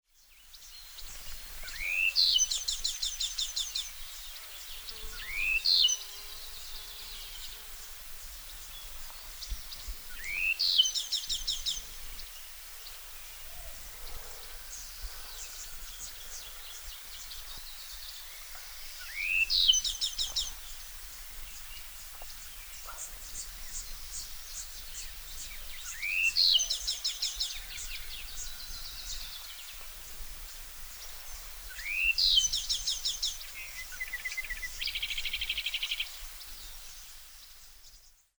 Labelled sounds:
Black-and-white Seedeater (Sporophila luctuosa)
- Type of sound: song
- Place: Bogota, Quebrada la Vieja, Colombia
- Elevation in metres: 2700
- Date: 2002-12-12 07:00